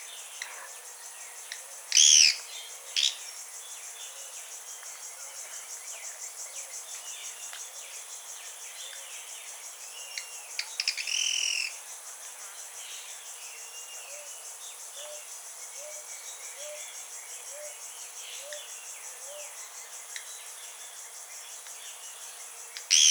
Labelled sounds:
Pale-eyed Pygmy Tyrant (Atalotriccus pilaris)